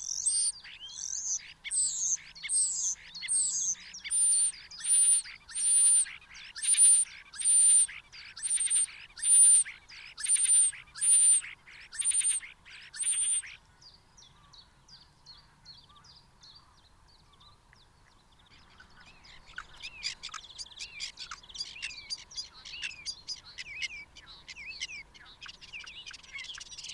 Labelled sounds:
Common Starling (Sturnus vulgaris)
- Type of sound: song